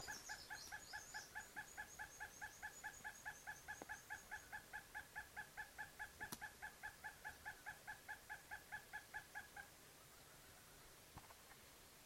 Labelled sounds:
Utcubamba Tapaculo (Scytalopus intermedius)
- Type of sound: song
- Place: above Las Palmas, KM402.5, Leymebamba-Abra Barro Negro road, Amazonas, Peru
- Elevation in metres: 3294
- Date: 2011-06-19 6:56